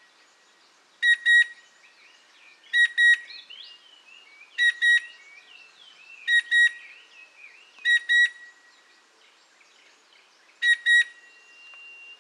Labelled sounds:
Chestnut-winged Cuckoo (Clamator coromandus)